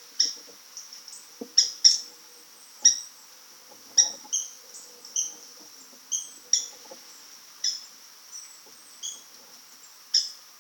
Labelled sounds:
Water Rail (Rallus aquaticus)